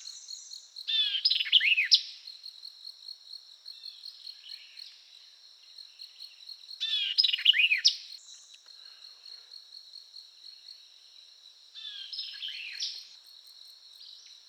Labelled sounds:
White-eyed Vireo (Vireo griseus)
- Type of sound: vesper song